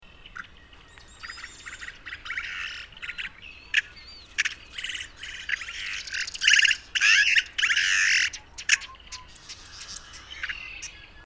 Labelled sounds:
Yellow-headed Blackbird (Xanthocephalus xanthocephalus)
- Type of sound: song
- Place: Lower Latham Reservoir, Weld Co., Colorado, United States
- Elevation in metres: 1600
- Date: 2011-04-26 10:30